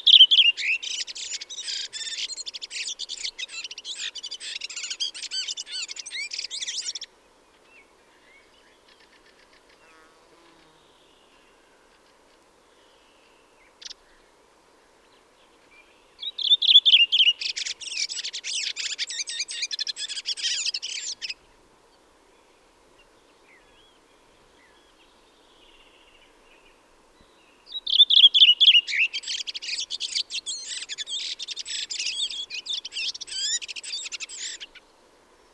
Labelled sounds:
Redwing (Turdus iliacus)